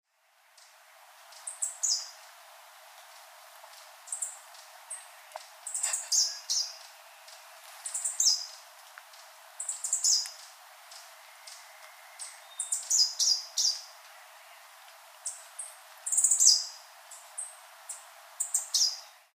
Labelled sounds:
Chestnut-capped Warbler (Basileuterus delattrii)
- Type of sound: call, song
- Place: Bosque de Cinquera, El Salvador
- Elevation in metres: 400
- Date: 2017-06-12 10:00